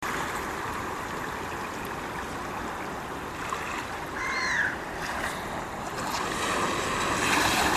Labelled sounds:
Black-headed Gull (Chroicocephalus ridibundus)
- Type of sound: call
- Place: Praia Norte, Viana do Castelo, Portugal
- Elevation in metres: 0
- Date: 2018-07-28 15:59